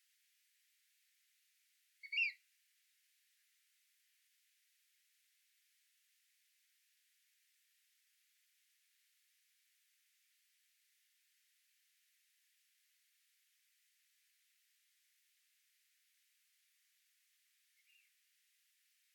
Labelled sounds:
Eurasian Oystercatcher (Haematopus ostralegus)
- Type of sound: call, nocturnal flight call
- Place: Oldenburg, Niedersachsen, Germany
- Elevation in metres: 10
- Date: 2021-02-23 00:22
- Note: NocMig Recording. High passed filter 2khz and noice cancelling 18db with sensitivity 8,00